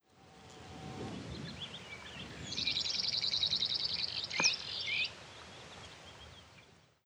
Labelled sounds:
Broad-billed Sandpiper (Calidris falcinellus)
- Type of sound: song
- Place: Gransjön, Vilhelmina Municipality, Västerbotten County, Sweden
- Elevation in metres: 550
- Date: 2022-06-09 06:00